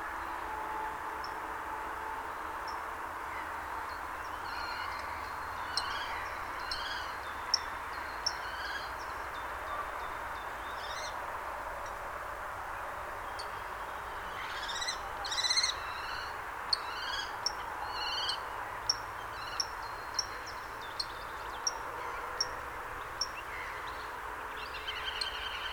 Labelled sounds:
Common Kestrel (Falco tinnunculus)
- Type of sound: call